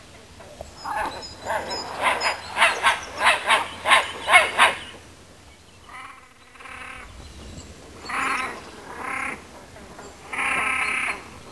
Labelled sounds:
Great Crested Grebe (Podiceps cristatus)
- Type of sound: call
- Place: Lago di Perotto, Magliano in Toscana, Grosseto, Italy
- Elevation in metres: 80
- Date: 2006-03-19 18:00